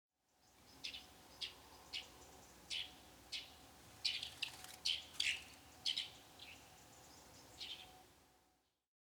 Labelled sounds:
Alpine Accentor (Prunella collaris)
- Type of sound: flight call
- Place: Cordes-sur-Ciel, Tarn, Occitanie, France
- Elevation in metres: 280
- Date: 2022-12-11 07:45